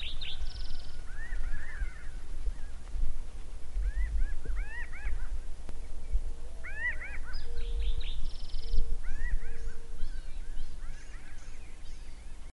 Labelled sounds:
Pinyon Jay (Gymnorhinus cyanocephalus)
- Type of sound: song